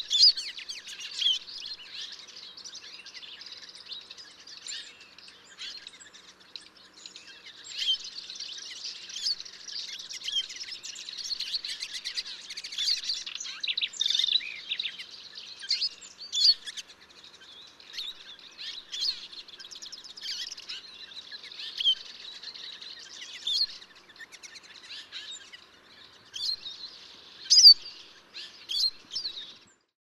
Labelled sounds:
Black-chinned Siskin (Spinus barbatus)
- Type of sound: call